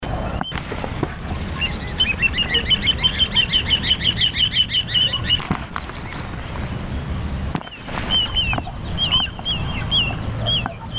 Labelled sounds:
Little Ringed Plover (Charadrius dubius)
- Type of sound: call, song
- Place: Chã, Montalegre, Vila Real, Portugal
- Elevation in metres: 900
- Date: 2015-07-25 07:00